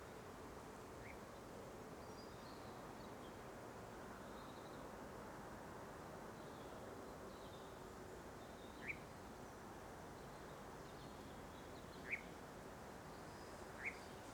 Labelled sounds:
European Nightjar (Caprimulgus europaeus)
- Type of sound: call
- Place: Treekerpunt (near Leusden), Leusden, Utrecht, Netherlands
- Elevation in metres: 13
- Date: 2020-06-02 22:02
- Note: Olympus LS12 with 2 Primo EM172 mics. Recorded at a small heathland area with both pine and deciduous trees (e.g. birch, oak)